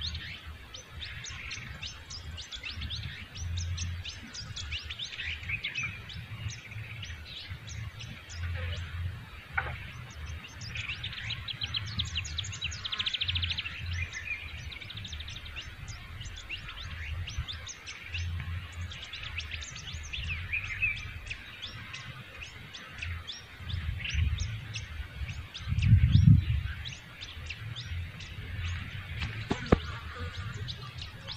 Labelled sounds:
Pin-tailed Whydah (Vidua macroura)